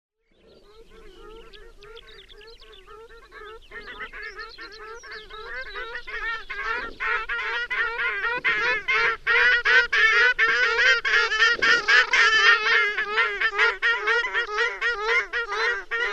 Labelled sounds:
Ruddy Shelduck (Tadorna ferruginea)
- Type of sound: call
- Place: Taukum desert, Kazakhstan
- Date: 2023-05-26 07:00
- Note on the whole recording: Noisy horses in the background